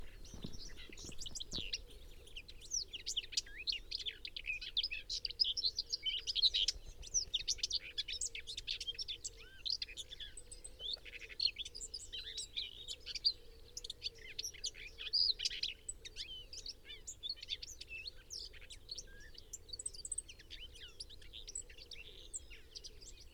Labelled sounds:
Common Whitethroat (Curruca communis)
- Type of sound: song
- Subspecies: communis
- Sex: male
- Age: adult
- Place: Ryedale District (near Helperthorpe), North Yorkshire, England, United Kingdom
- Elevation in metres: 80
- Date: 2020-07-12 07:22